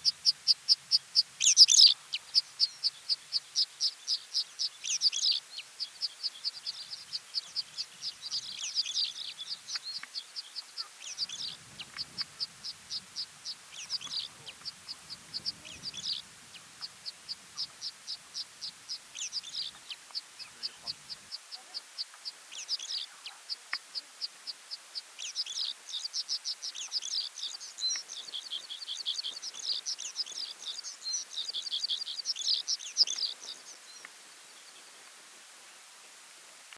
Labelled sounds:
Blyth's Pipit (Anthus godlewskii)
- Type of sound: song